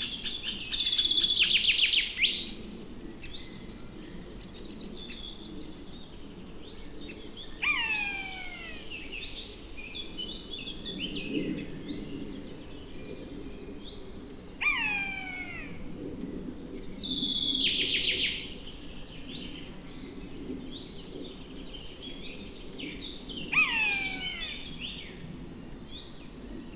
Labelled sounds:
Common Buzzard (Buteo buteo)
- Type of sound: call